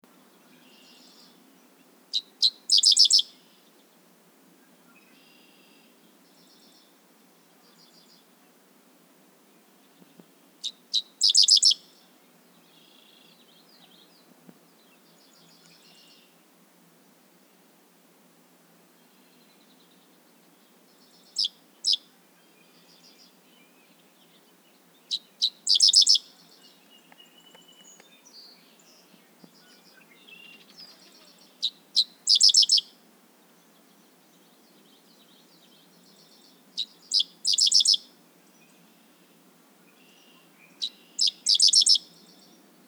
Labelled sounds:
Dickcissel (Spiza americana)
- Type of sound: song
- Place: Fermilab, DuPage County, Illinois, United States
- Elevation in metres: 220
- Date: 2018-05-27 14:07